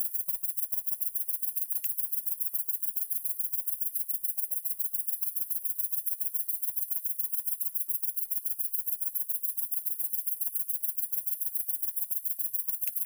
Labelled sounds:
Great Green Bush-cricket (Tettigonia viridissima)
- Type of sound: calling song
- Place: Plasmolen, Riethorsterweg, Netherlands
- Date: 2023-07-06